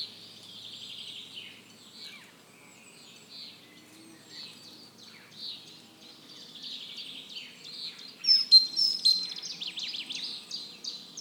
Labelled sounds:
Great Tit (Parus major)
- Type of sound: song